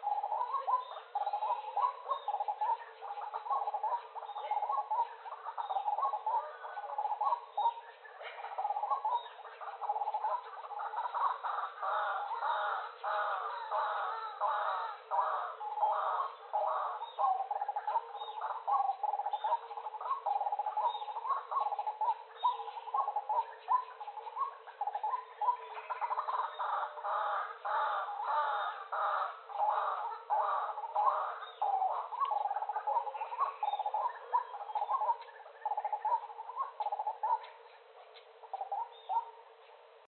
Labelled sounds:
White-breasted Waterhen (Amaurornis phoenicurus)